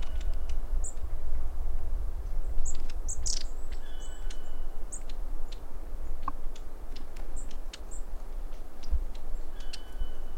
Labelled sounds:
Long-tailed Tit (Aegithalos caudatus)
- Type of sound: call